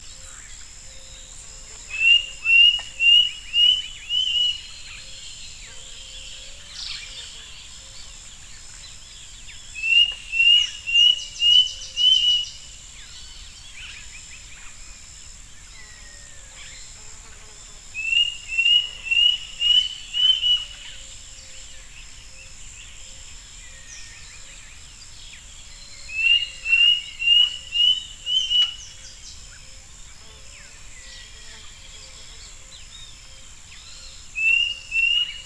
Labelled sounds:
Striped Cuckoo (Tapera naevia)
- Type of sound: song
- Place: Tucupita area, Delta Amac, Venezuela
- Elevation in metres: 20
- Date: 2003-08-03 07:30
- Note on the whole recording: ID certainty 100%. (Archiv. tape 175 side A track 44 seq. A)